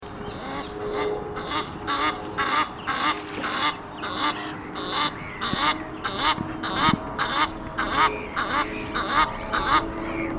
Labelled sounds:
Egyptian Goose (Alopochen aegyptiaca)
- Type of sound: call
- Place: Runnymede District, Surrey, England, United Kingdom
- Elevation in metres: 20
- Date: 2913-03-09 10:00